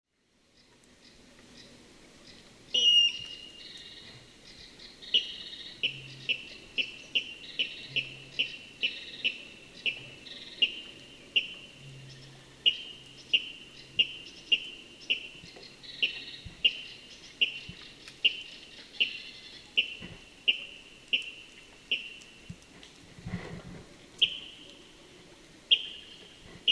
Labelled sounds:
Water Rail (Rallus aquaticus)
- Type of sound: call
- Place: Tierp, Uppsala län, Sweden
- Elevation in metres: 10
- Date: 2016-05-06 23:00